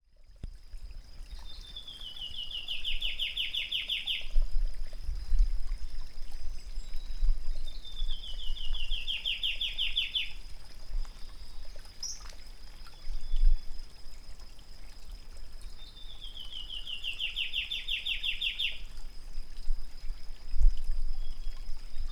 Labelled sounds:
Buff-rumped Warbler (Myiothlypis fulvicauda)
- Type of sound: song
- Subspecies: fulvicauda
- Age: adult
- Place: Cóndor Mirador road, El Pangui, Zamora Chinchipe, Ecuador
- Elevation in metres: 1500
- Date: 2022-01-06 09:00